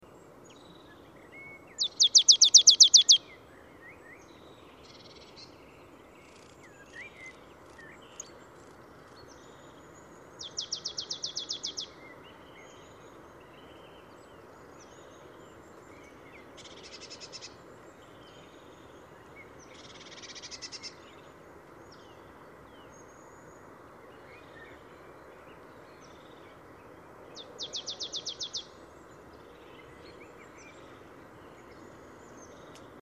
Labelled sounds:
Marsh Tit (Poecile palustris)
- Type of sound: song
- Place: Viernheimer Heide, Germany
- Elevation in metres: 102
- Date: 2012-03-10 09:16
- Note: Song of a bird from top of a fir tree. Bird seen. Recording equipment: Telinga Pro 7 Stereo Dat Mic, Sound devices 702